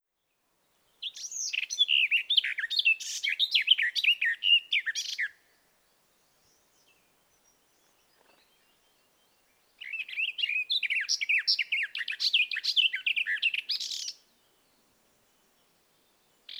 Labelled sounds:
Garden Warbler (Sylvia borin)
- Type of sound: song
- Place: Comarca Vaqueira (near Tamallanes), Asturias, Principado de Asturias, Spain
- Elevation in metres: 850
- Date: 2023-06-01 10:00